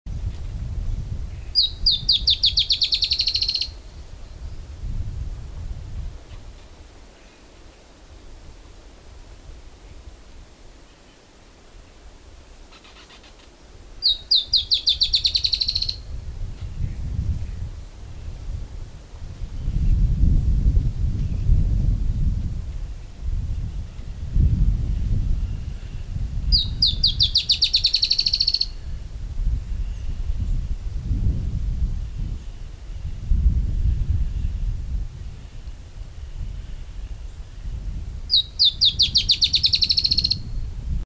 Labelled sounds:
Dusky-tailed Antbird (Drymophila malura)
- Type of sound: song
- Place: Atibaia, São Paulo, Brazil
- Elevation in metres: 800
- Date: 2014-08-08 09:30